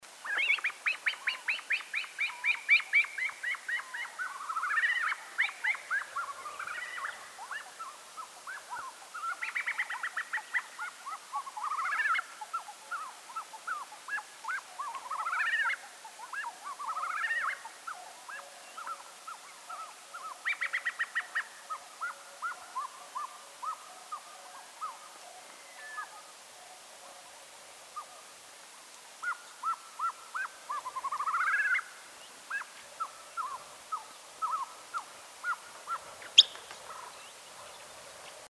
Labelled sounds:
Altai Snowcock (Tetraogallus altaicus)
- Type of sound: call, flight call
- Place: Baga Bogt, Baruunbayan-Ulaan, Övörkhangai, Mongolia
- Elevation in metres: 2300
- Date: 2019-05-29 06:25
- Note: In flight, then running